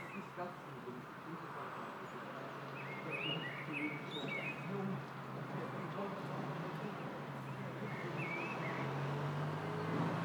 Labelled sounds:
Common Blackbird (Turdus merula)
- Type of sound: song